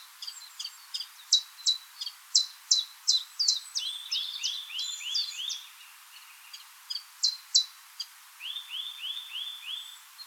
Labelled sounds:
Common Chiffchaff (Phylloscopus collybita)